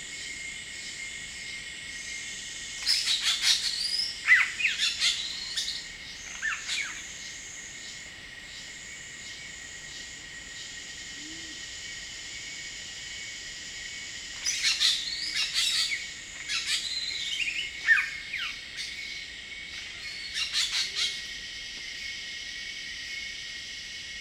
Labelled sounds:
Tooth-billed Bowerbird (Scenopoeetes dentirostris)